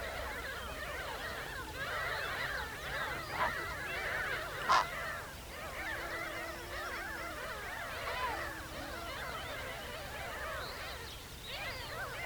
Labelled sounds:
Mediterranean Gull (Ichthyaetus melanocephalus)
- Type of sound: flight call